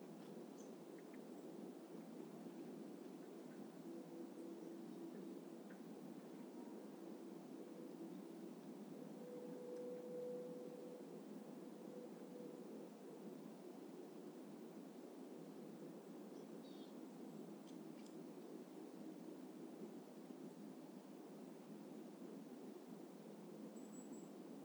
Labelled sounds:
Marsh Tit (Poecile palustris)
- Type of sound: call